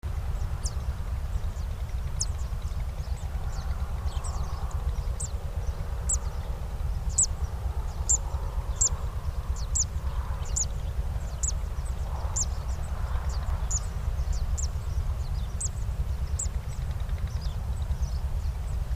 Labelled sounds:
Zitting Cisticola (Cisticola juncidis)
- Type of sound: call, song
- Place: sidi moussa-oualidia, el jadida, marruecos, Morocco
- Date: 2017-06-19